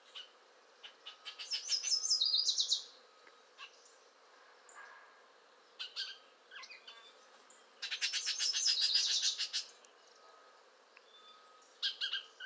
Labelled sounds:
Bullock's Oriole (Icterus bullockii)